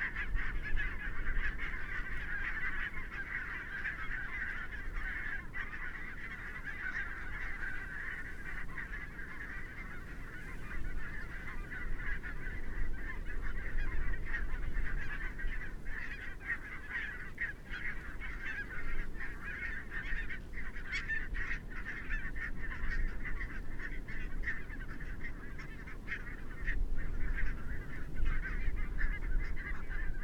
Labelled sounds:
Barnacle Goose (Branta leucopsis)